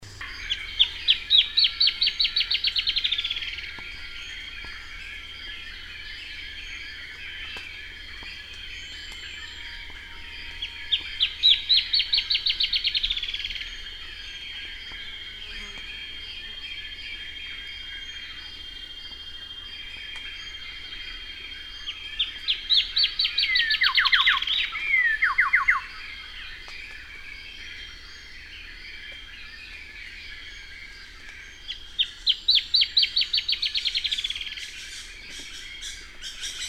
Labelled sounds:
Striated Antbird (Drymophila devillei)
- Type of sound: song
- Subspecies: subochracea
- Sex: male
- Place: Cristalino Jungle Lodge, MT, Brazil
- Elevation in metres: 260
- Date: 2000-09-13 08:01
- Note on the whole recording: terra firme forest with bamboo